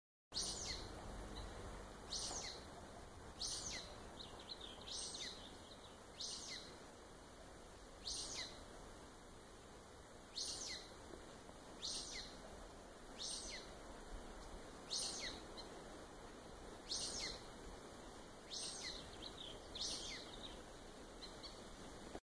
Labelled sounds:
Sulphur-bellied Flycatcher (Myiodynastes luteiventris)
- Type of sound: call
- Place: Huachuca Canyon, Ft Huachuca, Arizona, United States
- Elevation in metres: 1700
- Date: 2015-06-04 04:30